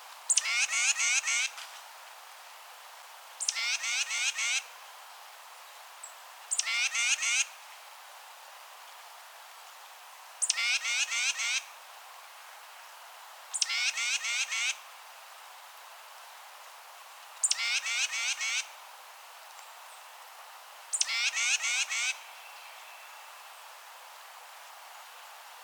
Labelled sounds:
Tufted Titmouse (Baeolophus bicolor)